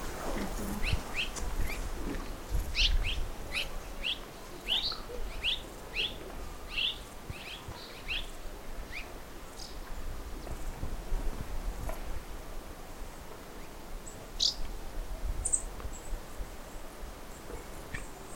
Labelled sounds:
Red-rumped Swallow (Cecropis daurica)
- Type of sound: call
- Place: Galicnik, Municipality of Mavrovo, Macedonia
- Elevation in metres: 1400
- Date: 2017-07-21 09:30